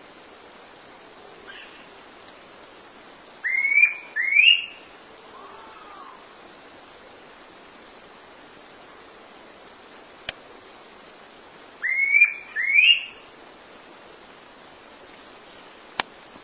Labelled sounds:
Santa Marta Antpitta (Grallaria bangsi)
- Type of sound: song